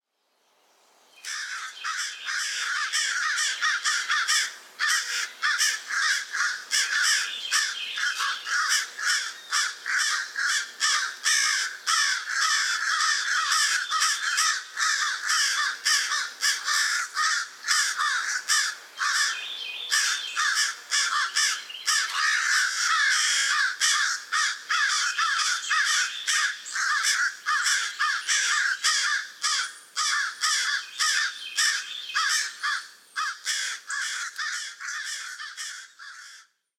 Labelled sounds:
American Crow (Corvus brachyrhynchos)
- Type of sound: alarm call
- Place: Skidaway Island, Chatham County, GA USA, United States
- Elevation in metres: 04
- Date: 2022-05-06 10:00
- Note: There is nothing remarkable about mobbing crows, but in this case from the moment I was aware of them, about 10:00 until dafter dusk, about 19:30, a mob of crows, at times including one or more fish crows, mobbed an unseen predator continuously throughout the entire day. The following day there was no mobbing leading me to suspect that predator, high in a pine tree, was likely a Great Horned Owl, which departed after dark